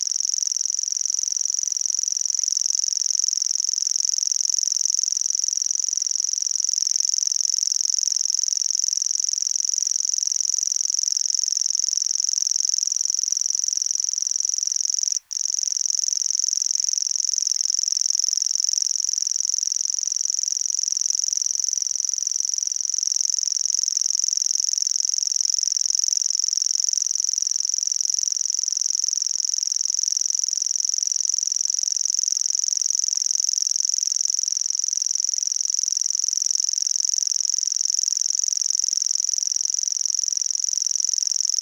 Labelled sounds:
Common Grasshopper Warbler (Locustella naevia)
- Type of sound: song